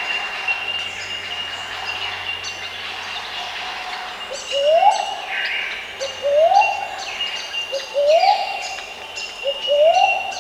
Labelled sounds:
Brown Cuckoo-Dove (Macropygia phasianella)
- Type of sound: call